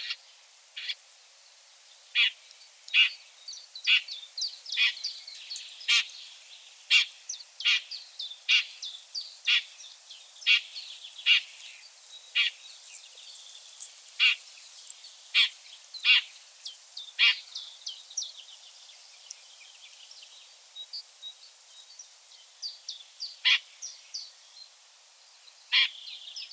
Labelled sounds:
Marsh Warbler (Acrocephalus palustris)